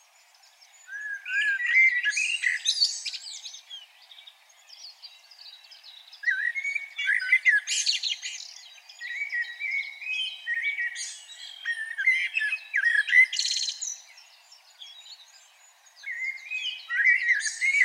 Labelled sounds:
Common Blackbird (Turdus merula)
- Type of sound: song